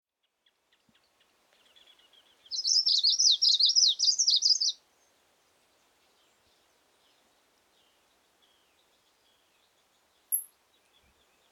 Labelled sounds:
Two-barred Warbler (Phylloscopus plumbeitarsus)
- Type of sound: call, song
- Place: Muraviovka Park, Russian Federation
- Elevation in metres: 120
- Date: 2016-05-31 10:30
- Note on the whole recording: First song, then a call from a Siberian Chipmunk, then 3 calls of the same bird